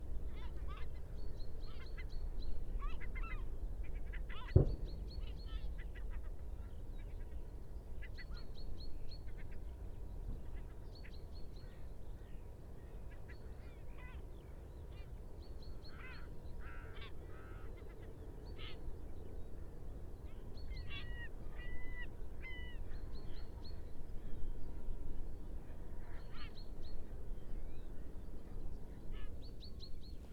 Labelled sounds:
European Herring Gull (Larus argentatus)
- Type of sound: call, flight call
- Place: Ryedale District (near Helperthorpe), North Yorkshire, England, United Kingdom
- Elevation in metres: 100
- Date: 2016-04-26 07:16
- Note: Herring gull calls ... not filtered ... parabolic ... background noise ... birds on ploughed field